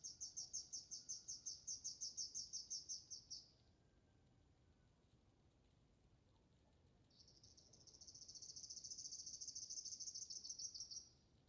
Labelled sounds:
Cyprus Wheatear (Oenanthe cypriaca)
- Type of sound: song